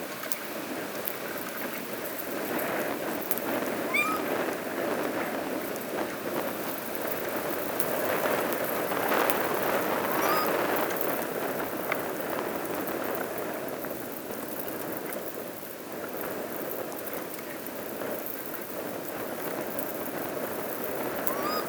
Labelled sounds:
Little Owl (Athene noctua)